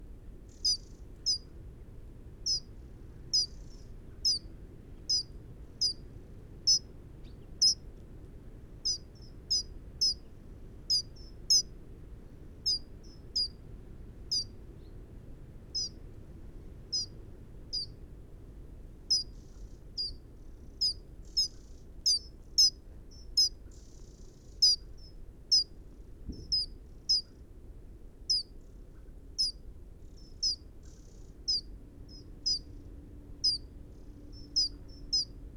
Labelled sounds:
Dunnock (Prunella modularis)
- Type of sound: alarm call
- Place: Ryedale (near West Lutton), North Yorkshire, England, United Kingdom
- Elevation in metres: 100
- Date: 2015-02-02 07:52
- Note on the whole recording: Dunnock alarm call ... not filtered ... parabolic ... birds calling at approach of a cat ... background noise